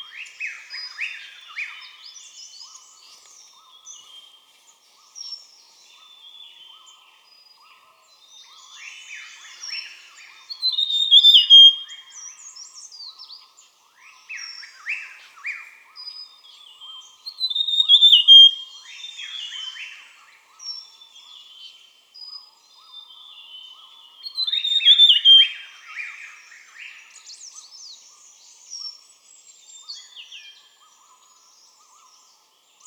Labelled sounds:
Rufous Sibia (Heterophasia capistrata)